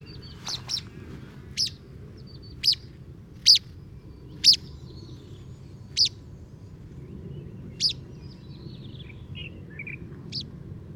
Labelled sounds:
Richard's Pipit (Anthus richardi)
- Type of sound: flight call
- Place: Tai Mo Shan, Tsuen Wan District, New Territories, Hong Kong SAR, China
- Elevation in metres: 600
- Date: 2014-04-17 09:20
- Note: Calls from a flushed bird